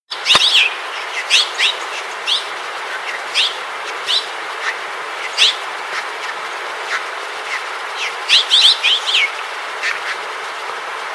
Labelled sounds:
Mexican Jay (Aphelocoma wollweberi)
- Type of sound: call
- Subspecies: arizonae
- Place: Sevenmile Rim, White Mountain Apache Reservation, Navajo County, Arizona, United States
- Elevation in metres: 1700
- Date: 2015-11-01 11:30
- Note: Flock of six birds seen, four of which flew in closer vocalizing which were recorded here. Amplification, low and high pass filters used in Audacity. Same birds as XC288621